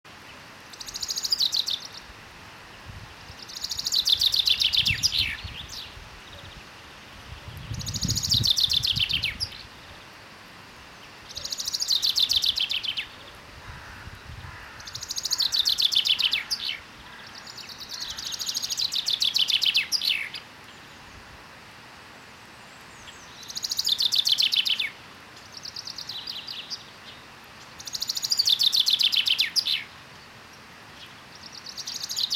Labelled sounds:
Common Chaffinch (Fringilla coelebs)
- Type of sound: song
- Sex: male
- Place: Smiltene, Smiltenes pilsēta, Smiltene Municipality, Latvia
- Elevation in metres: 110
- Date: 2016-04-22 07:30